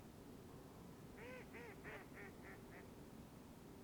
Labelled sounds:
Mallard (Anas platyrhynchos)
- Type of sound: call
- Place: Gmina Rydzyna (near Tarnowałąka), leszczyński, Wielkopolskie, Poland
- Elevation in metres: 80
- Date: 2021-09-08 01:18